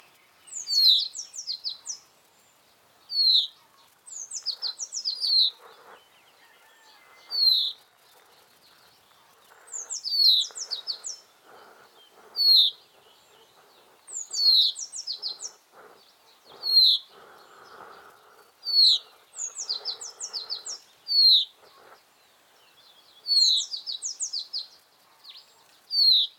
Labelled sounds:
Common Chaffinch (Fringilla coelebs)
- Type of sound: call
- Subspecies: canariensis
- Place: Teno (near Los Silos), Santa Cruz de Tenerife, Canarias, Spain
- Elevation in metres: 550
- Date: 2017-04-09 08:26